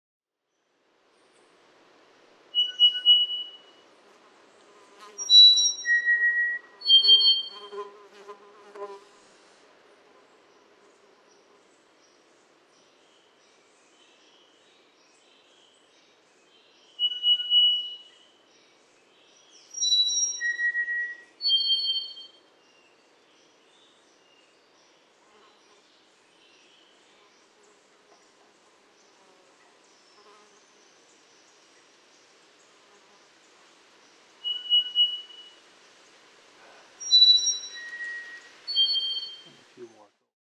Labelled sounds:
Black-faced Solitaire (Myadestes melanops)
- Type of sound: song
- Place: Sendero los Quetzales (Cerro Punta side), Panama
- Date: 2015-03-02 10:00